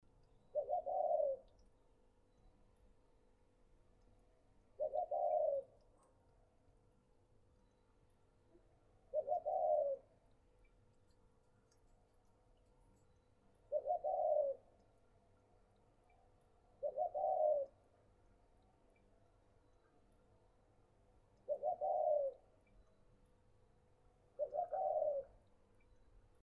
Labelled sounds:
Spotted Dove (Spilopelia chinensis)
- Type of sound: call
- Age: adult
- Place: Outer Ring Forest Belt, Minhang, Shanghai, China
- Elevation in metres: 10
- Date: 2023-04-21 06:28